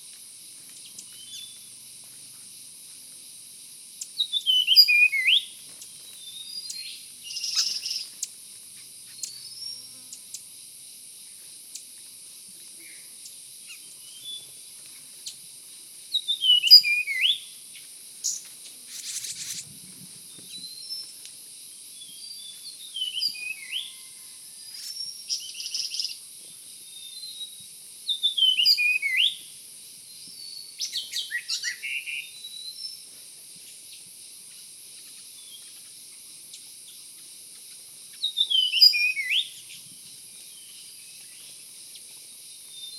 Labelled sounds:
Mountain Fulvetta (Alcippe peracensis)
- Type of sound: song